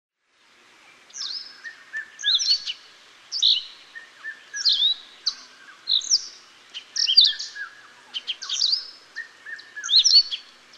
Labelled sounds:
Wood Pipit (Anthus nyassae)
- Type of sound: song
- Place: Kasanka National Park, Northern Province, Zambia
- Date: 2016-09-23 06:30